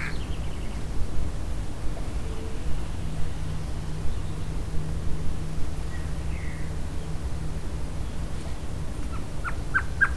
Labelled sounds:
Great Antshrike (Taraba major)
- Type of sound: song